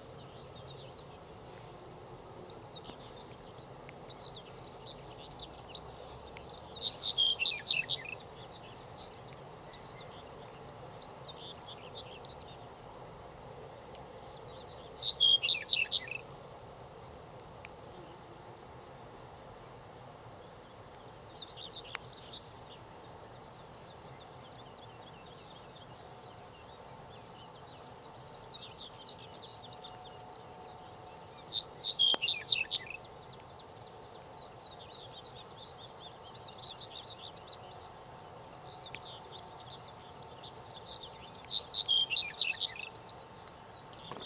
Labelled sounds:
Black-headed Bunting (Emberiza melanocephala)
- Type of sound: song